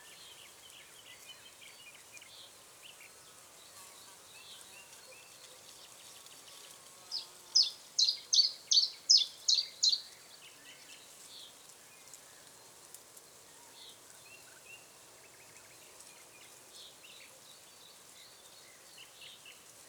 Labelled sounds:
Common Chiffchaff (Phylloscopus collybita)
- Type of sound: song